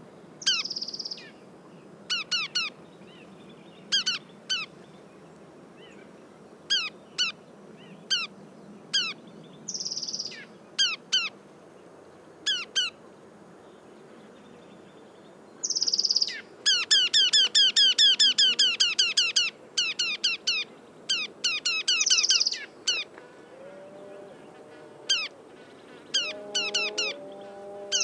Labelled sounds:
Rufous-crowned Sparrow (Aimophila ruficeps)